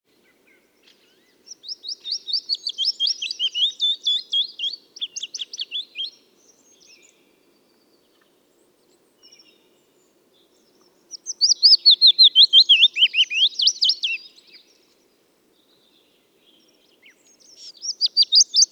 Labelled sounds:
Willow Warbler (Phylloscopus trochilus)
- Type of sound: song
- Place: Tivedens National Park, Västergötland, Sweden
- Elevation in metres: 170
- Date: 2011-04-22 07:44